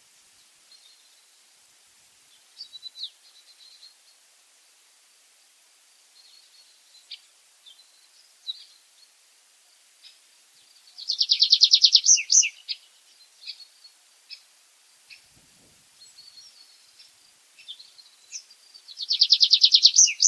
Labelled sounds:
Tree Pipit (Anthus trivialis)
- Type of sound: song